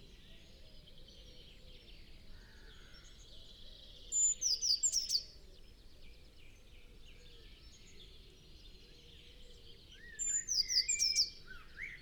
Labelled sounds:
Eurasian Blue Tit (Cyanistes caeruleus)
- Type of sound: song